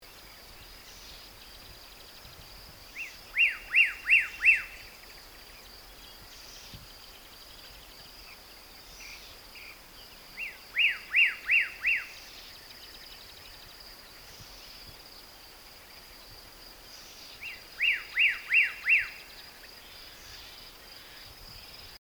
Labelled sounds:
Pyrrhuloxia (Cardinalis sinuatus)
- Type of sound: song
- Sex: male
- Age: adult
- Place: Buenos Aires National Wildlife Refuge, Pima County, Arizona, United States
- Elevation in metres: 1100
- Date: 2019-07-23 06:00
- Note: About 30m away in mesquite woodland. Same individual as XC511248, slightly different song